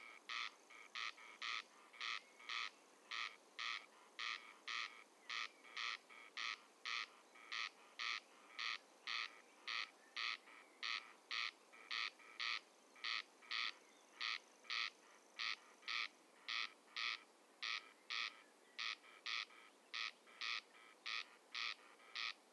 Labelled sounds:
Corn Crake (Crex crex)
- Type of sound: song
- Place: Lilla Homsjön, Borlänge, Dalarna, Sweden
- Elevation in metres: 110
- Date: 2014-07-10 02:57
- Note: Song from two birds in a field. A warm summer night. Traffic noise has been filtered